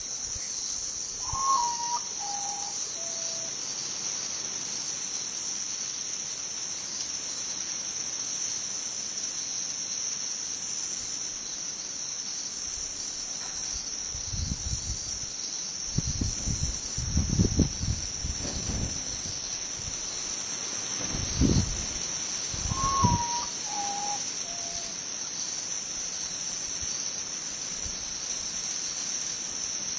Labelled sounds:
Common Potoo (Nyctibius griseus)
- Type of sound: song
- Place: Santa Fé, Santa Fe, Provincia de Veraguas, Panama
- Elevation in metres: 240
- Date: 2020-03-31 21:00
- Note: Zona seca con fuertes vientos. Cerca de un arroyo que durante la estación seca no conserva el agua